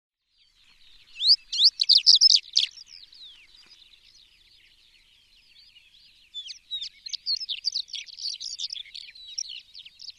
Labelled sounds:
White-winged Lark (Alauda leucoptera)
- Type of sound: song and call
- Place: Maishukur, Kazakhstan
- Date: 2023-05-28 08:00